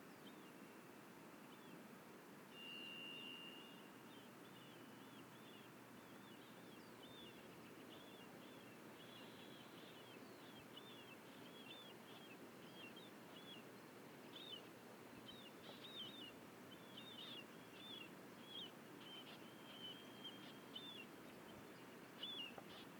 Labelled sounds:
Marbled Murrelet (Brachyramphus marmoratus)
- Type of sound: flight call
- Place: Redwood National and State Parks (near Orick), Humboldt County, California, United States
- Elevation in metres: 50
- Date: 2015-04-01 06:25
- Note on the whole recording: This 45 second recording captures a moderately close flyby of at least two Marbled Murrelets. This recording has keers and a few broad spectrum grunts. This recording was made with an iPhone 5s with a Sennheiser shotgun microphone and Røde Rec application. This recording has not been edited in any manner but is a cut of a 10 minute recording